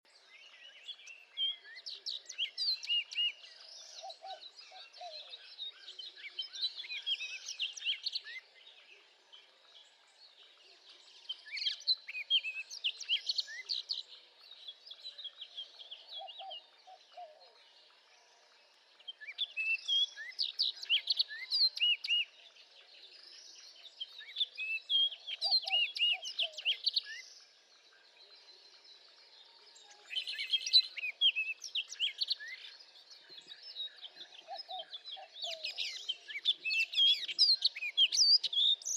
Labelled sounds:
Orchard Oriole (Icterus spurius)
- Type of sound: song
- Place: Los Hornos, Cajeme, Sonora, Mexico
- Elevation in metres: 50
- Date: 2019-04-30 05:36
- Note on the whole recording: adult male; interval shortened at 1:45